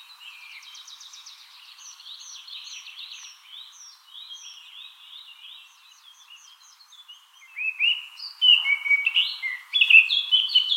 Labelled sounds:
Eurasian Blackcap (Sylvia atricapilla)
- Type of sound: song